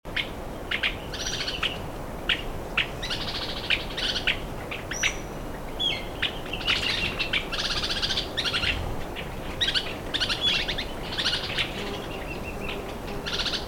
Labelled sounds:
Western Fire-eye (Pyriglena maura)
- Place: PNN Cueva de los Guácharos, Colombia
- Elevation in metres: 1810
- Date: 2001-01-11